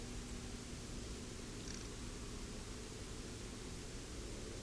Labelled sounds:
Mistle Thrush (Turdus viscivorus)
- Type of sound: nocturnal flight call
- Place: Guerfand, Saône-et-Loire, Bourgogne-Franche-Comté, France
- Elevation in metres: 200
- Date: 2020-11-07 00:30